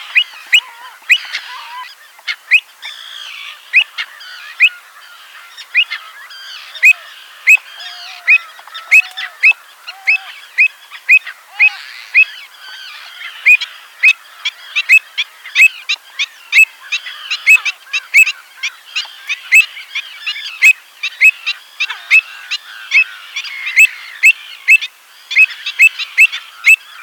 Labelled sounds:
Pied Avocet (Recurvirostra avosetta)
- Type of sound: alarm call
- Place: Vic-la-Gardiole, Hérault, Occitanie, France
- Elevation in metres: 0
- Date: 2017-04-22 20:30